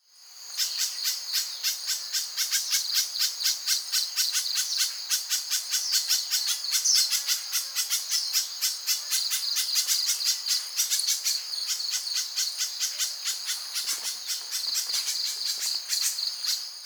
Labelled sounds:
Little Spiderhunter (Arachnothera longirostra)
- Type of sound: call
- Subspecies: sordida
- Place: Phou Phanang near Ban Boua, Naxaithong, Vientiane Prefecture, Laos
- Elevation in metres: 300
- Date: 2023-11-03 07:30
- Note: 1-3 birds calling agitatedly on edge of plantation and degraded forest; also white-eye sp. (prob. Swinhoe's) in background